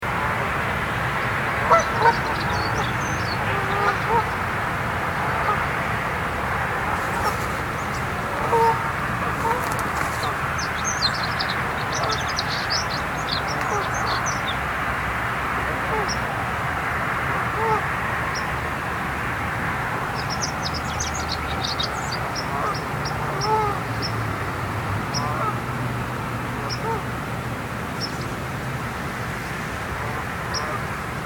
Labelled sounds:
Song Sparrow (Melospiza melodia)
- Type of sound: call, song
- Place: Waterloo, Waterloo Regional Municipality, Ontario, Canada
- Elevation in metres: 320
- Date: 2013-10-14 10:30